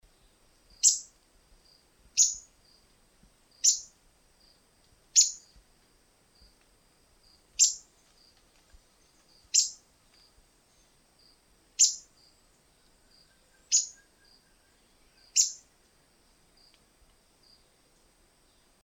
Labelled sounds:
Dusky Leaftosser (Sclerurus obscurior)
- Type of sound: alarm call
- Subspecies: macconnelli
- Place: Carajás National Park - Parauapebas - Pará - Brasíl, Brazil
- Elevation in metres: 200
- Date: 2017-05-14 09:00